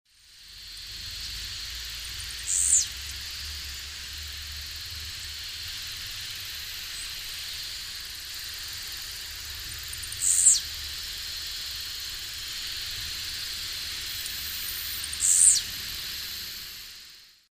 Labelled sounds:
Blue-black Grassquit (Volatinia jacarina)
- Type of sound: song
- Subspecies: splendens
- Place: Napo: Archidona, Ecuador
- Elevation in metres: 600